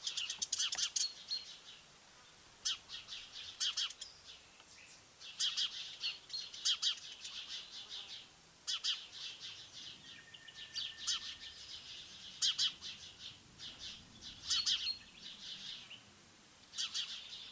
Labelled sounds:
House Sparrow (Passer domesticus)